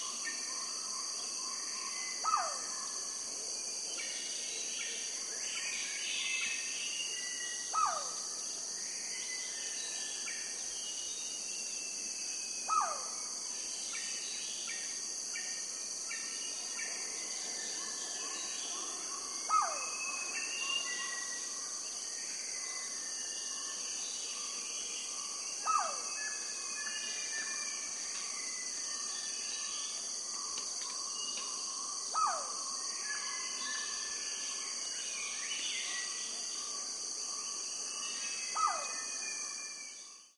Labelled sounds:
Malayan Banded Pitta (Hydrornis irena)
- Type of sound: song